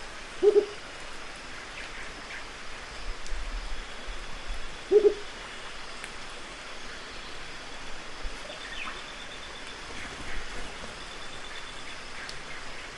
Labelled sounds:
Rufous Motmot (Baryphthengus martii)
- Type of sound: song